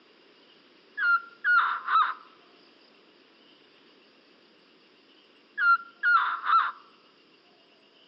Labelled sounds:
Romblon Hawk-Owl (Ninox spilonotus)
- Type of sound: song
- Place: San Agustin, Romblon, MIMAROPA, Philippines
- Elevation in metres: 70
- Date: 2017-06-02 20:00